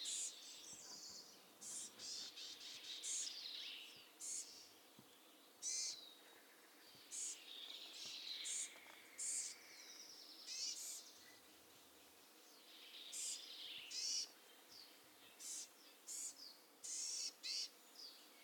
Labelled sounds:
Black-tailed Gnatcatcher (Polioptila melanura)